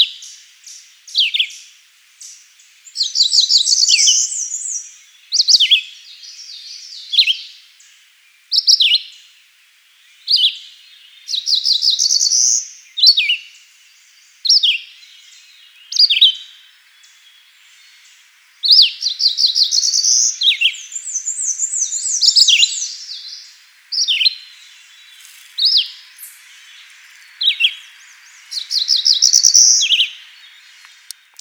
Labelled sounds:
Cerulean Warbler (Setophaga cerulea)
- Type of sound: song